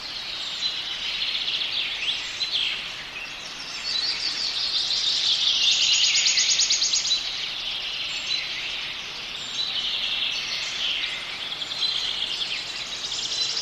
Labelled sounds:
Wood Warbler (Phylloscopus sibilatrix)